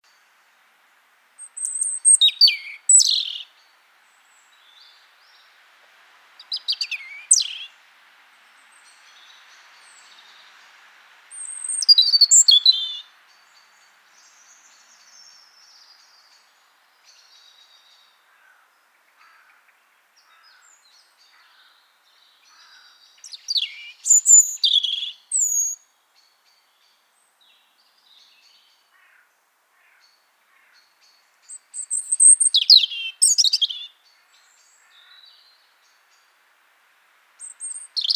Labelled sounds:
European Robin (Erithacus rubecula)
- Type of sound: song
- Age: adult
- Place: D, NW, LEV, Opladen. Imbacher Weg, Garten und Gartenbrachen, Germany
- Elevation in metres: 80
- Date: 2020-02-14 18:15